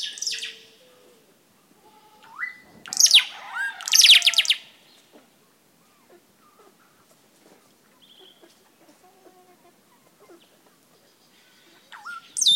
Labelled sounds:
Scrub Blackbird (Dives warczewiczi)
- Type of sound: song